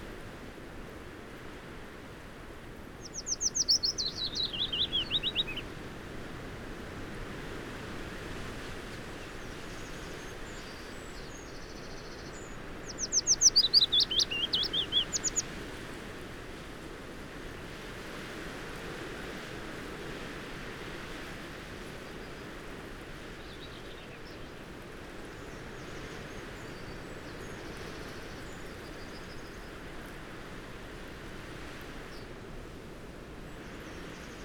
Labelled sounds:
Willow Warbler (Phylloscopus trochilus)
- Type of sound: song